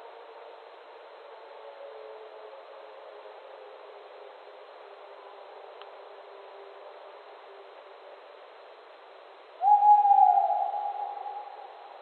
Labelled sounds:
Tawny Owl (Strix aluco)
- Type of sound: song